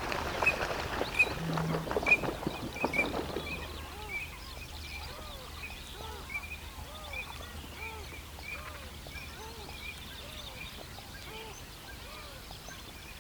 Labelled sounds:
Eurasian Teal (Anas crecca)